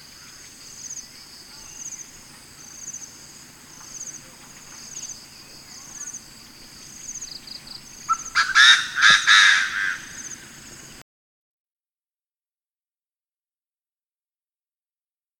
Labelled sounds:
Chinese Francolin (Francolinus pintadeanus)
- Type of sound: call